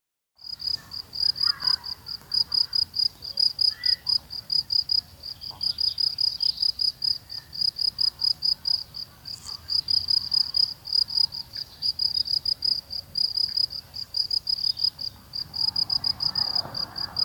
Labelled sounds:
Field Cricket (Gryllus campestris)
- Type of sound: courtship song
- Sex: male
- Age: adult
- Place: Klein Schietveld (near Kapellen), Antwerpen, Vlaams Gewest, Belgium
- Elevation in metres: 20
- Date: 2019-05-24